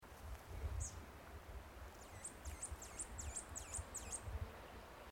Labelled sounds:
Grey-bellied Comet (Taphrolesbia griseiventris)
- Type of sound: song
- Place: Cajamarca, Cajamarca, Peru
- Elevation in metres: 2900
- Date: 2018-09-08 12:30